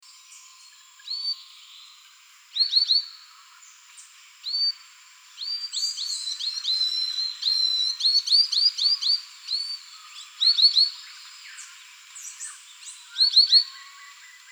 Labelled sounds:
Plumbeous Euphonia (Euphonia plumbea)
- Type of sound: call, song
- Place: Belterra, Pará, Brazil
- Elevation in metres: 200
- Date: 2017-11-12 07:30